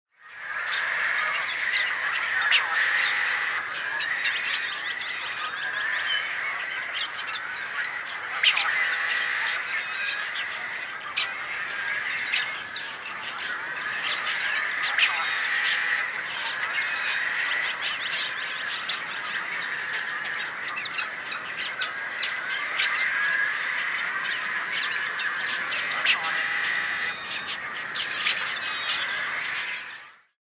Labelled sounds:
Tricolored Blackbird (Agelaius tricolor)
- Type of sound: call
- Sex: male
- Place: Jacumba Hot Springs, pond and marsh, San Diego County, California, United States
- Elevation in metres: 850
- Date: 2015-04-27 08:41
- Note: strange call, male song and juvenile calls are included in background a Great-tailed Grackle called once, perhaps all of the other calls are Tricolored Blackbirds but a small number of Red-winged Blackbirds are mixed in the dense colony